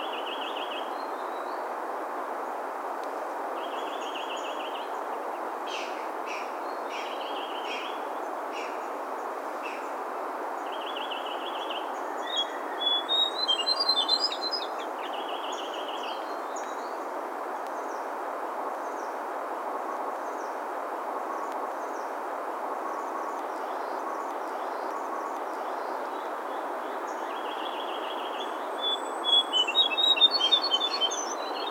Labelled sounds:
Rusty-bellied Shortwing (Brachypteryx hyperythra)
- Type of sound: song